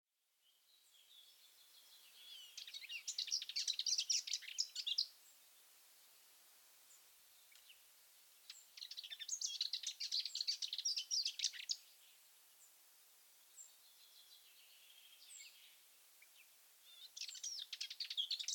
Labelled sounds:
Western Subalpine Warbler (Curruca iberiae)
- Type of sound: song
- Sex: male
- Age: adult
- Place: Conca de Barberà (near Riudabella), Tarragona, Catalunya, Spain
- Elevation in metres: 700
- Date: 2022-05-08 12:00
- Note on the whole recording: Contact call between a pair of Woodchat shrikes